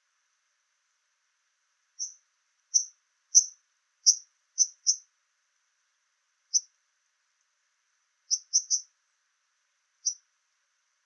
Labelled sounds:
White-throated Dipper (Cinclus cinclus)